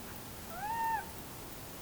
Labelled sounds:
Little Owl (Athene noctua)
- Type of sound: call
- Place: Chavenay, Yvelines, Île-de-France, France
- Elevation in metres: 80
- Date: 2020-05-05 02:00